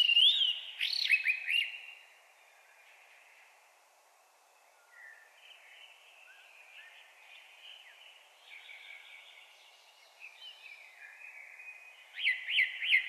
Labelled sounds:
Chinese Blackbird (Turdus mandarinus)